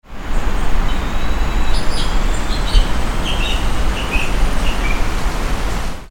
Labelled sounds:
Strong-billed Woodcreeper (Xiphocolaptes promeropirhynchus)
- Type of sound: song?
- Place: Wayqechas, Manu Road, Cusco, Peru
- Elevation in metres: 2700
- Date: 2008-10-03 11:30
- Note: In response to canned tape